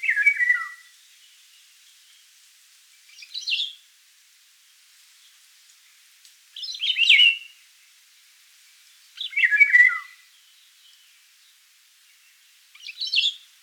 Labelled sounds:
Eurasian Golden Oriole (Oriolus oriolus)